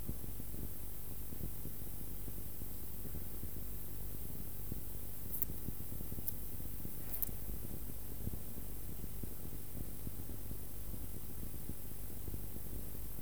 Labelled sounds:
Large Saw-tailed Bush-cricket (Polysarcus denticauda)
- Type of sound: calling song, female song
- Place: Dalmatien, Berge bei Rijeka, Croatia
- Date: 1986-06-15